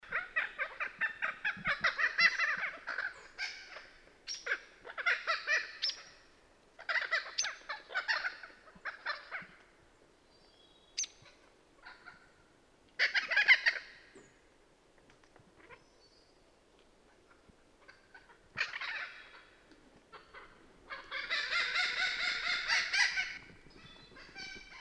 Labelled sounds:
Thick-billed Parrot (Rhynchopsitta pachyrhyncha)
- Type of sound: call
- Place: Cerro Cinco Millas, near Madera, Chihuahua, Mexico
- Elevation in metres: 2600
- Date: 2013-08-10 12:46
- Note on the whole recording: calls of birds at a colony; two pairs departing at end